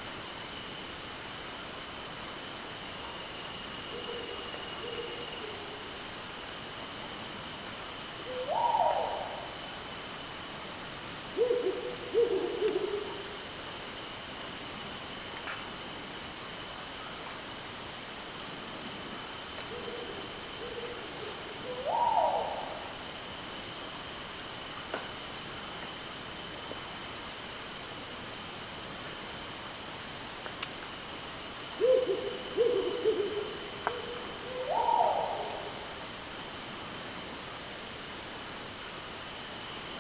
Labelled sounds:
African Wood Owl (Strix woodfordii)
- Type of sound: call